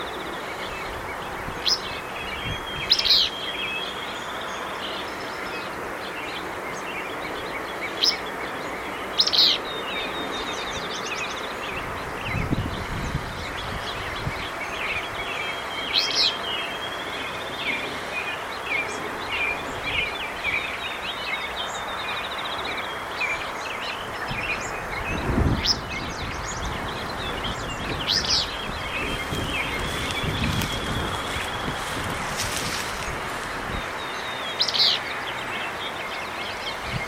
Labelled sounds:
Willow Flycatcher (Empidonax traillii)
- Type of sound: call, song
- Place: Whitewater Township (near White Water Park), Hamilton County, Ohio, United States
- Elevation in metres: 150
- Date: 2023-05-17 09:59